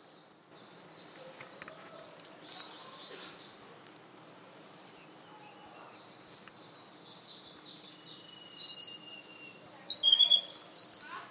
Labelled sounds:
Himalayan Shortwing (Brachypteryx cruralis)
- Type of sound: song